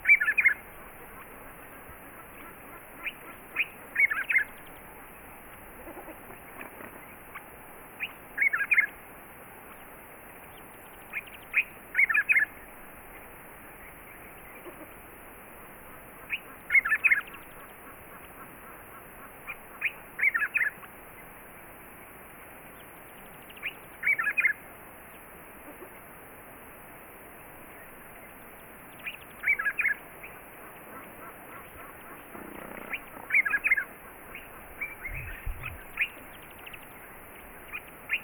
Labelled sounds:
Dark-capped Bulbul (Pycnonotus tricolor)